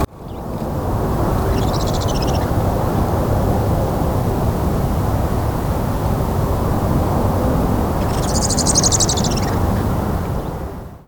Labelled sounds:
Buff-winged Cinclodes (Cinclodes fuscus)
- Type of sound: call, drumming
- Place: Tranque La Cadellada, Batuco, Región Metropolitana, Chile
- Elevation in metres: 500
- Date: 2019-06-23 11:30